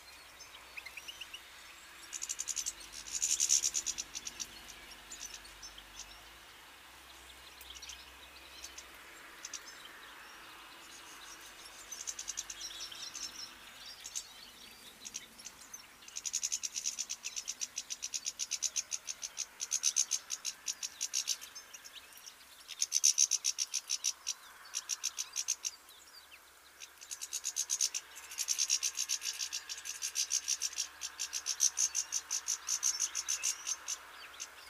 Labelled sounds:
European Goldfinch (Carduelis carduelis)